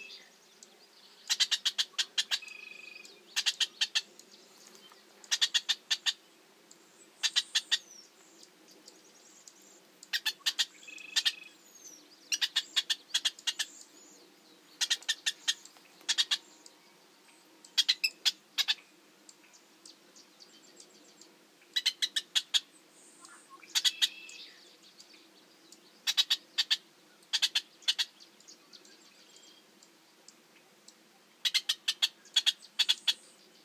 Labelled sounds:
Virginia Rail (Rallus limicola)
- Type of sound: call